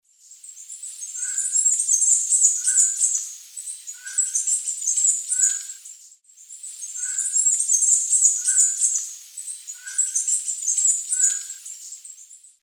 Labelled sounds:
Blue-winged Mountain Tanager (Anisognathus somptuosus)
- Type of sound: call, song
- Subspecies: baezae
- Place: Napo: 'Cabañas San Isidro', 1-2 km SW Cosanga, Ecuador
- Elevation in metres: 2050